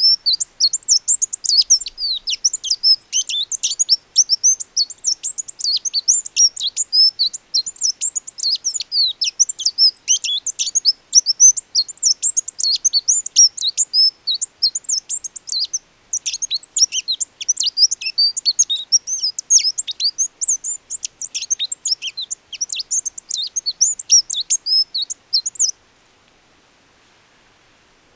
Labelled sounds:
Rufous-browed Hemispingus (Poospiza rufosuperciliaris)
- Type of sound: song